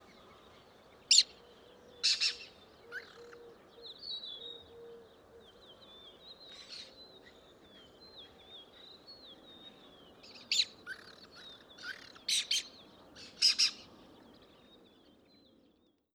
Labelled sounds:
Lesser Kestrel (Falco naumanni)
- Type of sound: call
- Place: Torrijos (near Albarreal de Tajo), Toledo, Castilla-La Mancha, Spain
- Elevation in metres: 480
- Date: 2023-02-26 10:00